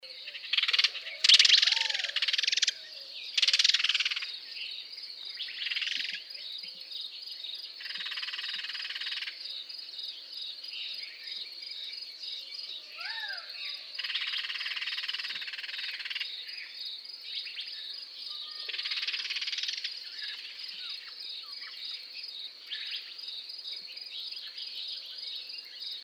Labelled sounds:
Hooded Oriole (Icterus cucullatus)
- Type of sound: call, interaction rattles
- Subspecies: nelsoni
- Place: Portal, Arizona, United States
- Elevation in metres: 1400
- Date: 2014-07-04 04:46